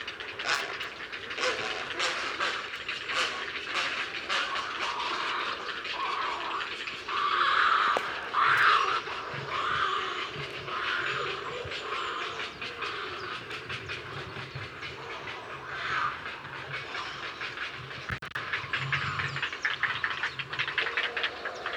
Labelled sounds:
Grey Heron (Ardea cinerea)
- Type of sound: call